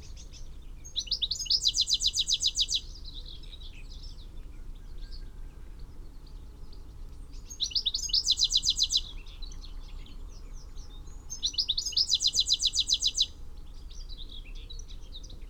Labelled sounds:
European Goldfinch (Carduelis carduelis)